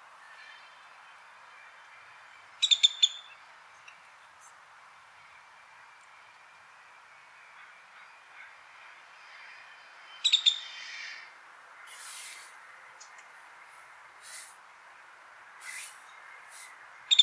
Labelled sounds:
Virginia Rail (Rallus limicola)
- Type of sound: call